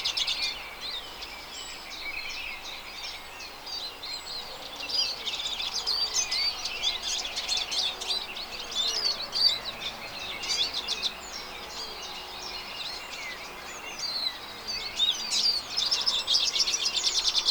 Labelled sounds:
Eurasian Siskin (Spinus spinus)
- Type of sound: song